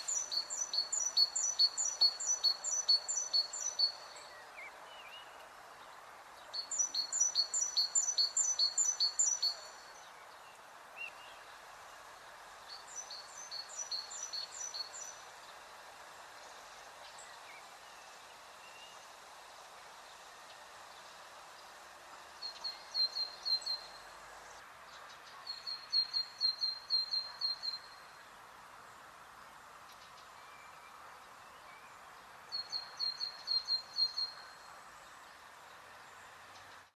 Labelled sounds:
Great Tit (Parus major)
- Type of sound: song